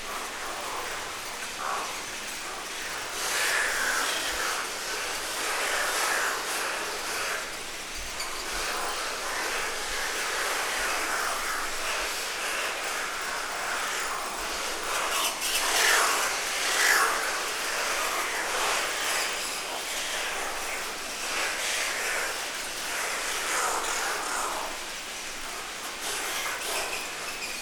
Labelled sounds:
Oilbird (Steatornis caripensis)